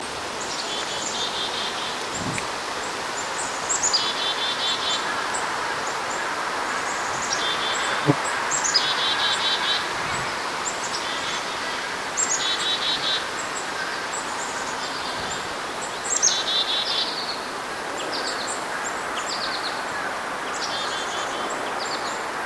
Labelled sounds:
Black-capped Chickadee (Poecile atricapillus)
- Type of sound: song
- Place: Kennebec Road, Hampden, Penobscot County, Maine, United States
- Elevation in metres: 60
- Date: 2017-07-22 10:08
- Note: Recorded in a dense grove of eastern white pines at the edge of a field. Equipment: Sony PCM-M10 and a Sennheiser MKE-400. Edits to the file: trimmed and normalized to -3 dB. There might also be chipping sparrows in the background